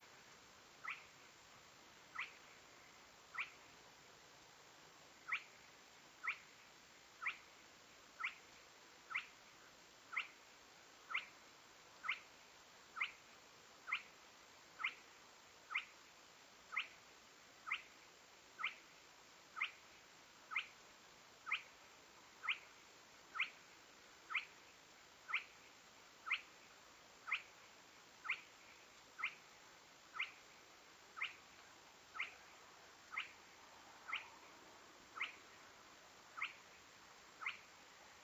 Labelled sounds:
Spotted Crake (Porzana porzana)
- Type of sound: song
- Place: Ostholstein (near Stockelsdorf), Schleswig-Holstein Curauer Moor Südwest, Germany
- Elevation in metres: 20
- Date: 2012-06-04 23:00
- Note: Highpass Filter 550 , noisefilter Habitat: fen, lowland moore renatured